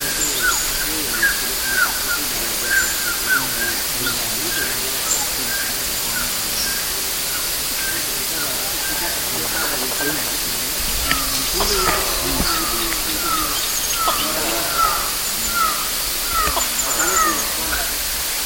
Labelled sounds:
Helmeted Friarbird (Philemon buceroides)
- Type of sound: song
- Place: Apui, Alor, Indonesia
- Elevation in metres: 1100
- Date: 2014-10-10 16:30